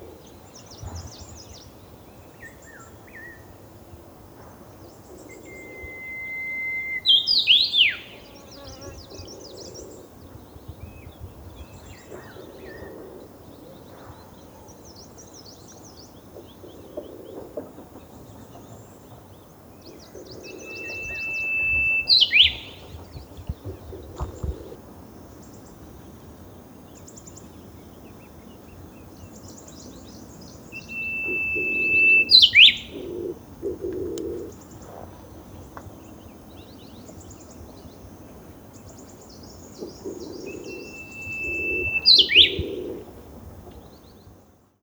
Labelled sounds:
Brown-flanked Bush Warbler (Horornis fortipes)
- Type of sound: song